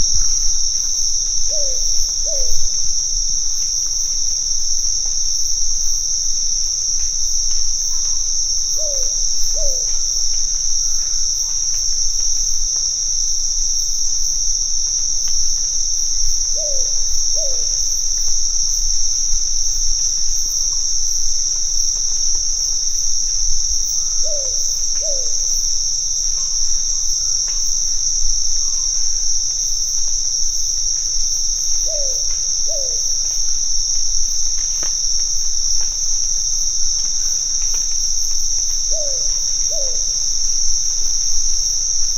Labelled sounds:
Papuan Boobook (Ninox theomacha)
- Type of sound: call
- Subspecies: rosseliana
- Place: Sabara Island, Louisiade Archipelago, Milne Bay Province, Papua New Guinea
- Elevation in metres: 20
- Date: 2014-01-02 04:00